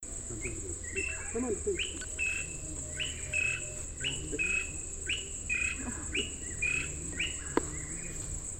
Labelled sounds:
Greater Honeyguide (Indicator indicator)
- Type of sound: song
- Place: Arabuko-Sokoke Forest, Kilifi County, Kenya
- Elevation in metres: 20
- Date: 2022-11-25 10:00